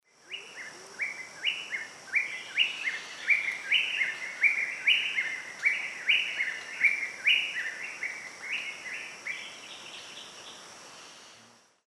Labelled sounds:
Tawny-breasted Honeyeater (Xanthotis flaviventer)
- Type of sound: song
- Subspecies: meyerii
- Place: Nena River, West Sepik Province, Papua New Guinea
- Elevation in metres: 300
- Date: 2010-02-07 11:10